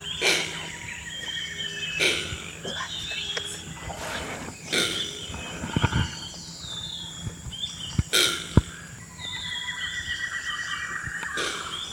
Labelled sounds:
Bornean Ground Cuckoo (Carpococcyx radiceus)
- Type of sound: call
- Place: Lower Kinabatangan River, Sabah, Borneo, Malaysia
- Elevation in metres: 0
- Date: 2009-07-15 07:40